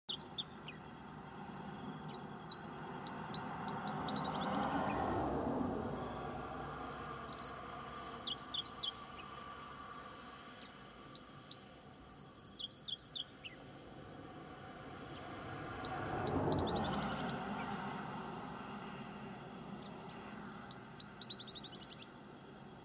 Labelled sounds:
Horsfield's Bush Lark (Mirafra javanica)
- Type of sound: song
- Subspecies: athertonensis
- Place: Smithfield, Queensland, Australia
- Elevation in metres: 10
- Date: 2014-02-23 11:30
- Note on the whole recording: Unmodified recording. Singing on fence next to Dunne Rd